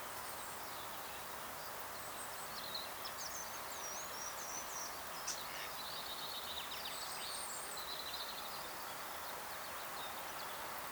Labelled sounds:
Common Starling (Sturnus vulgaris)